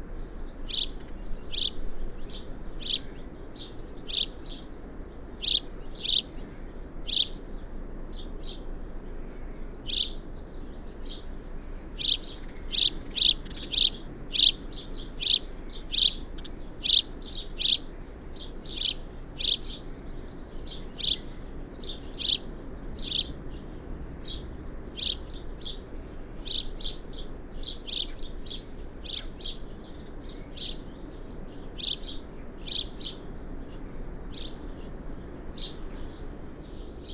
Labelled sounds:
House Sparrow (Passer domesticus)
- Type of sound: call